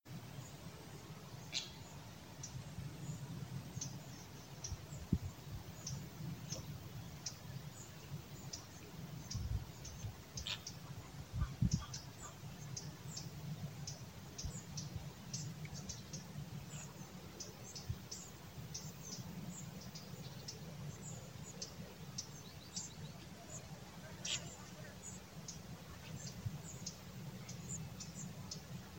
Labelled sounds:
Purple Heron (Ardea purpurea)
- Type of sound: flight call
- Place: Oprisavci, Općina Oprisavci, Brodsko-posavska županija, Croatia
- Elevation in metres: 80
- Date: 2021-07-25 08:30